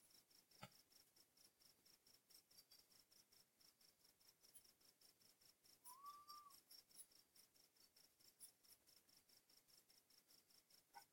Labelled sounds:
Nicobar Scops Owl (Otus alius)
- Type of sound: call